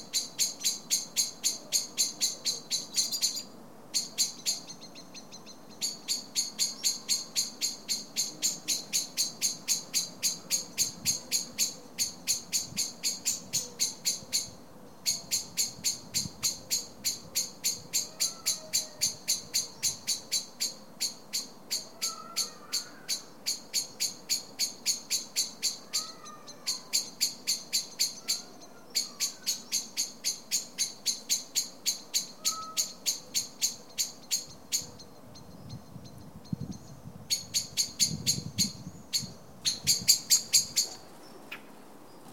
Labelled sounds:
Common Blackbird (Turdus merula)
- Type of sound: alarm call